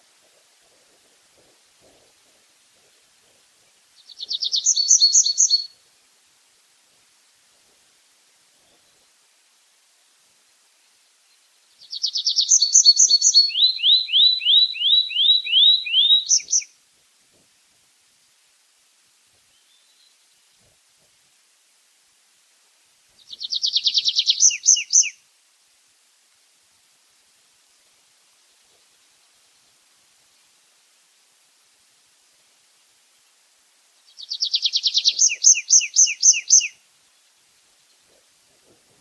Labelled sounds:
Tree Pipit (Anthus trivialis)
- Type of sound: song